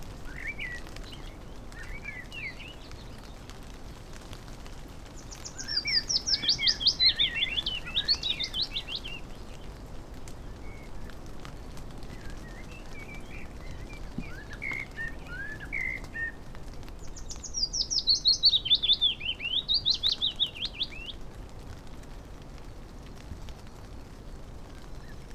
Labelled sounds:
Willow Warbler (Phylloscopus trochilus)
- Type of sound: song